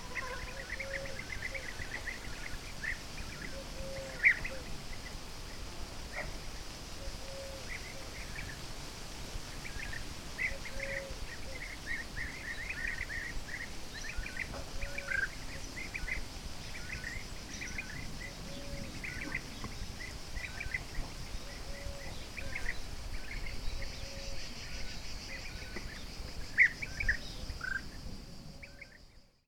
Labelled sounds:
European Bee-eater (Merops apiaster)
- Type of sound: call